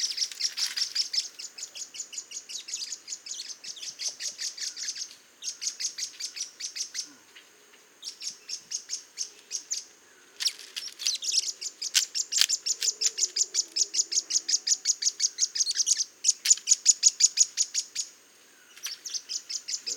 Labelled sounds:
Checker-throated Stipplethroat (Epinecrophylla fulviventris)